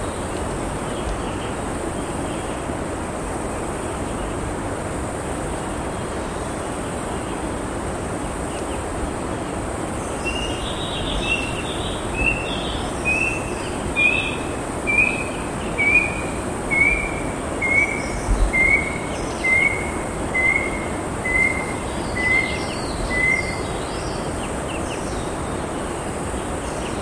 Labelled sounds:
Rusty-breasted Cuckoo (Cacomantis sepulcralis)
- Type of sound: song